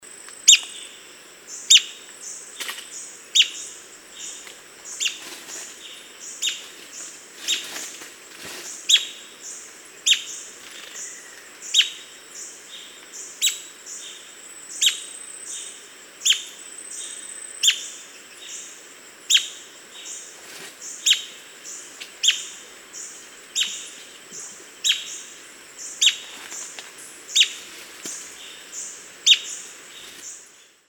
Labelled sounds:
White-crested Spadebill (Platyrinchus platyrhynchos)
- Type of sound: call
- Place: Caxiuanã Scientific Station, Brazil
- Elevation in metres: 30
- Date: 2005-11-08 09:58